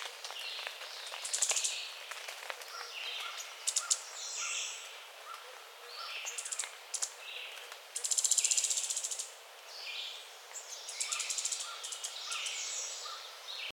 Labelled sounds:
Black-and-white Warbler (Mniotilta varia)
- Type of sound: call